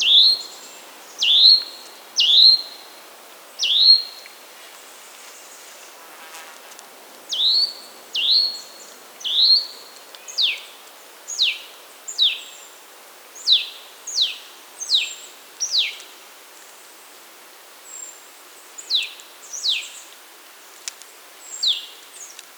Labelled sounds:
Hutton's Vireo (Vireo huttoni)
- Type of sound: song